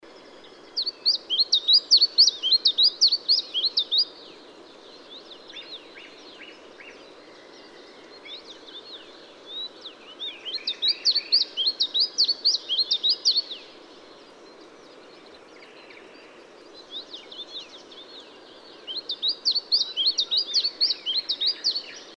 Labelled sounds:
Common Chiffchaff (Phylloscopus collybita)
- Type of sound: song
- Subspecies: tristis
- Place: Wostok, Kazakhstan
- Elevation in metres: 700
- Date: 2011-05-16 06:44